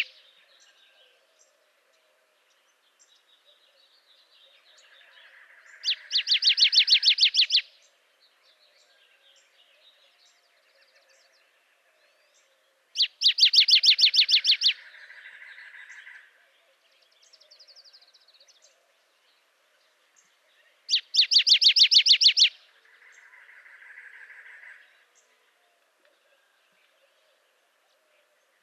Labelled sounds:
Canyon Towhee (Melozone fusca)
- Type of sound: song